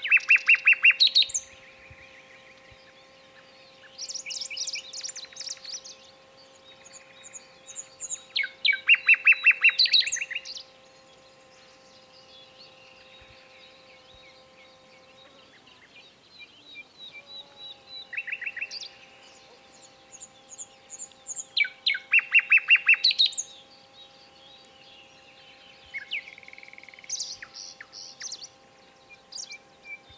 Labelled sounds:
Common Nightingale (Luscinia megarhynchos)
- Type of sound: song